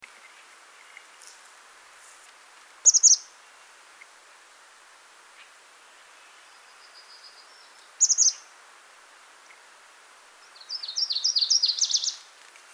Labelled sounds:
Chestnut-backed Chickadee (Poecile rufescens)
- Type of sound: song
- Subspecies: rufescens
- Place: Keenes Horse Camp/ Muddy Meadows Area, Skamania County, Washington, United States
- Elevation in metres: 1300
- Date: 2015-06-17 19:08
- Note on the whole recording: Same bird as XC269228